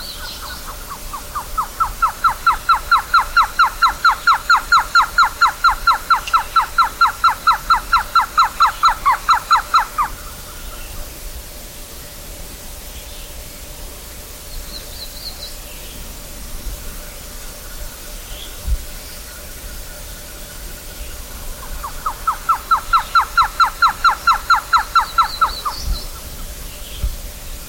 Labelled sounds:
Blue-crowned Trogon (Trogon curucui)
- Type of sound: song